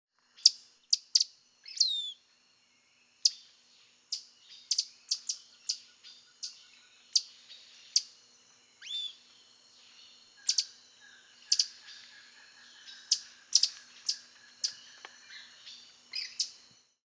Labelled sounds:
Black-throated Antbird (Myrmophylax atrothorax)
- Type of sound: call
- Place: Colakreek, Para, Suriname
- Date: 2014-03-22 09:00